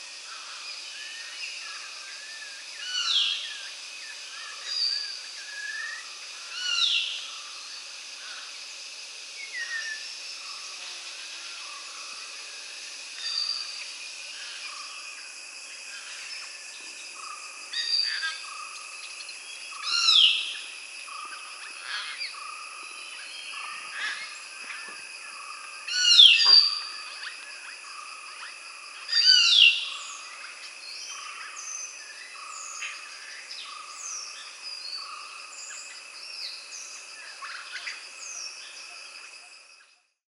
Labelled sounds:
Southern Hill Myna (Gracula indica)